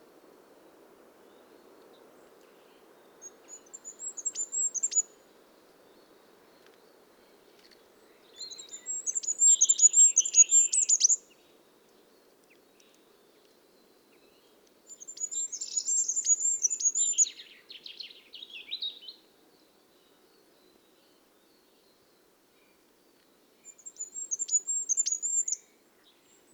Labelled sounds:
Goldcrest (Regulus regulus)